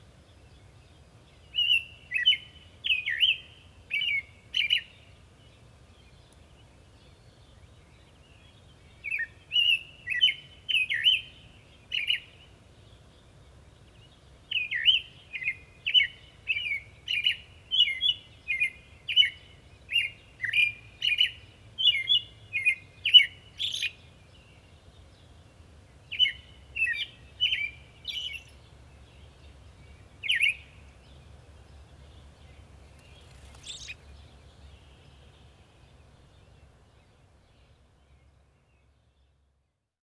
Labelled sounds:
American Robin (Turdus migratorius)
- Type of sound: dawn song